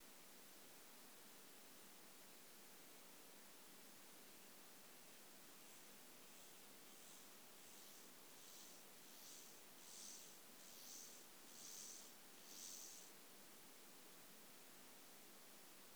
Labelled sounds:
Mottled Grasshopper (Myrmeleotettix maculatus)
- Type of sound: calling song
- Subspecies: maculatus
- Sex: male
- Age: adult
- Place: Durmitor, Komarnica canon and surrounding mountains, Krivača (= village of Komarnica), Montenegro
- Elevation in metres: 950
- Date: 1990-08-20
- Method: studio recording